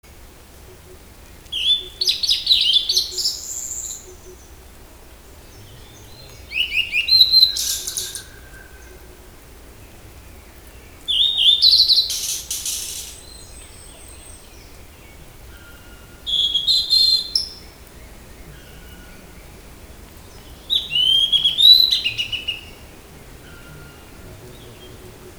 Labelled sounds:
Blue-and-white Flycatcher (Cyanoptila cyanomelana)
- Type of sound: song
- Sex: male
- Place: Gornyy Khutor, Chernigovskiy rayon, Primorskiy kray, Russian Federation
- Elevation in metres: 180
- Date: 2015-05-02 19:30